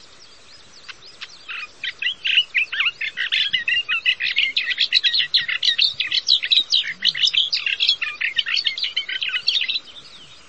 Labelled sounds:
Booted Warbler (Iduna caligata)
- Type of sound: song
- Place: Zhana-Aul, Kosh-Agachsky District, Respúblika Altáy, Russian Federation
- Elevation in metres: 1800
- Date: 2007-05-30 08:30